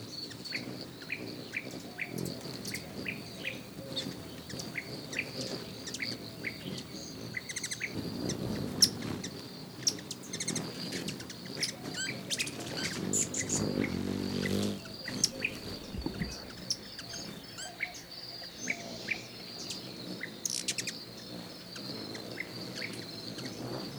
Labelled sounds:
Berylline Hummingbird (Saucerottia beryllina)